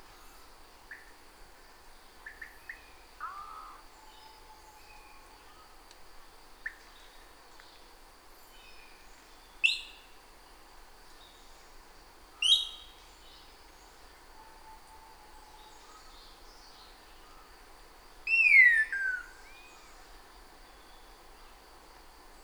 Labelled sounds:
Long-tailed Manakin (Chiroxiphia linearis)
- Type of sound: song
- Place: Puntarenas, Costa Rica
- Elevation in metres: 1400
- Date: 2013-05-27 12:54